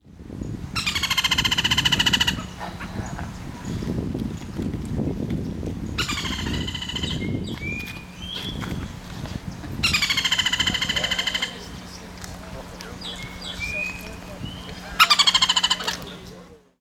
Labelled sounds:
West Indian Woodpecker (Melanerpes superciliaris)
- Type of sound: call
- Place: Villa María la Gorda, Pinar del Río, Cuba
- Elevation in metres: 10
- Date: 2013-02-09 07:30